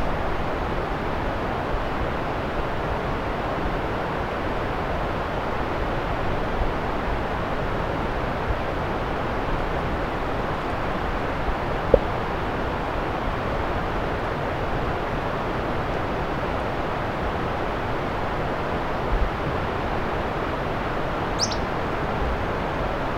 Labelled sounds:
Hammond's Flycatcher (Empidonax hammondii)
- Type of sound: song